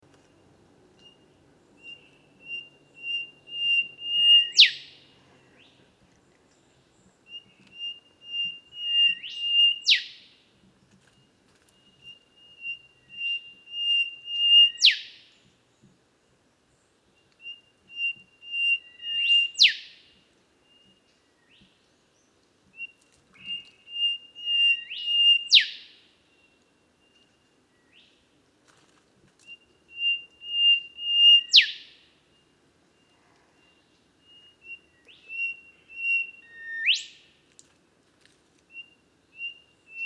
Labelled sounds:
Australian Golden Whistler (Pachycephala pectoralis)
- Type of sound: song
- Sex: male
- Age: adult
- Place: Moina, Kentish Council, Tasmania, Australia
- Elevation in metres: 650
- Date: 2020-06-27 09:30
- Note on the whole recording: 3 different songs. 1st type at 0:00, 2nd at 0:35, 3rd at 1:35